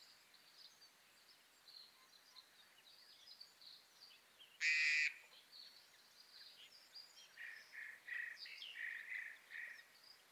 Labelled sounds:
Black-collared Starling (Gracupica nigricollis)